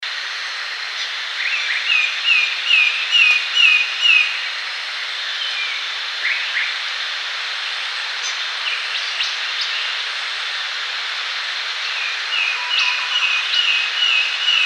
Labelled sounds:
Checker-throated Woodpecker (Chrysophlegma mentale)
- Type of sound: song
- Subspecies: humii
- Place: Kubah National Park, waterfall trail, Sarawak, Malaysia
- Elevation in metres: 340
- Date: 2014-02-18 17:07